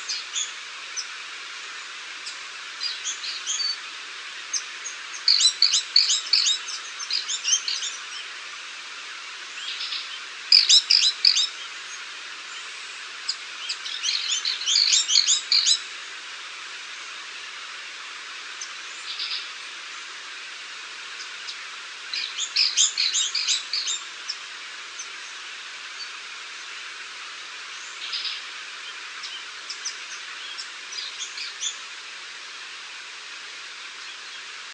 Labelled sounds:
Crested Ant Tanager (Habia cristata)
- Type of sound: song